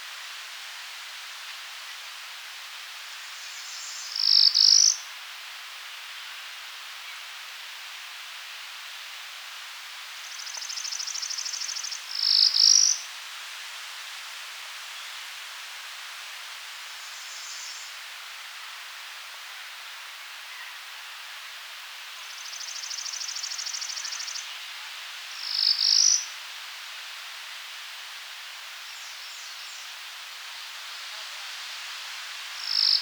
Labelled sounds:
Cerulean Warbler (Setophaga cerulea)
- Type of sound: song